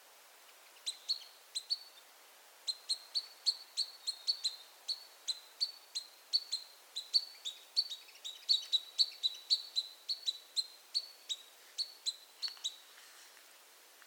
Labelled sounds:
Pygmy Nuthatch (Sitta pygmaea)
- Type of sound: call